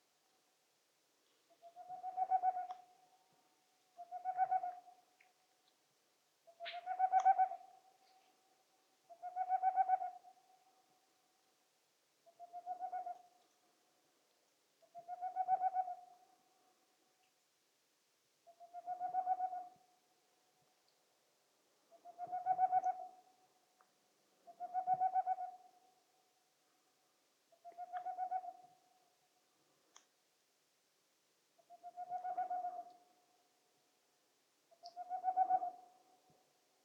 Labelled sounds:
Boreal Owl (Aegolius funereus)
- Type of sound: song
- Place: Nanchez, Jura, Bourgogne-Franche-Comté, France
- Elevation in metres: 1000
- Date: 2021-03-24 20:00